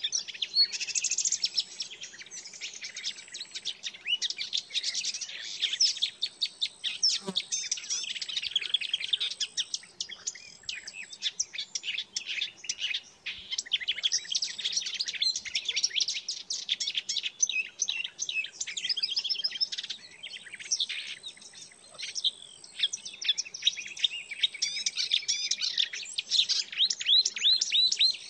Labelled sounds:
Marsh Warbler (Acrocephalus palustris)